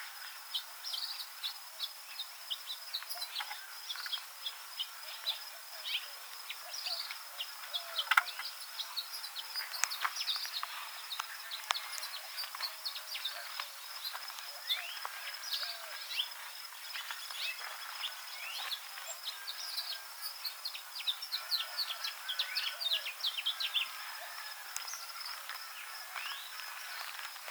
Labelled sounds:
House Finch (Haemorhous mexicanus)
- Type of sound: song
- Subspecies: sonoriensis
- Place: El Fuerte, Sinaloa, Mexico
- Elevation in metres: 130
- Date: 2019-08-18 11:00